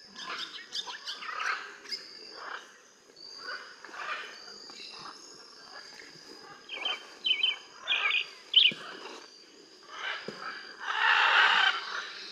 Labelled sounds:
Blue-and-yellow Macaw (Ara ararauna)
- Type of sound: call